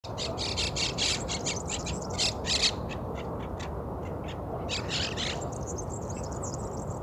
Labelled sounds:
Monk Parakeet (Myiopsitta monachus)
- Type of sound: flight call
- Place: Joan Miró - Camí de Can Cabanyes (near Montcada i Reixac), Barcelona, Catalunya, Spain
- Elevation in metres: 70
- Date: 2019-02-28 8:20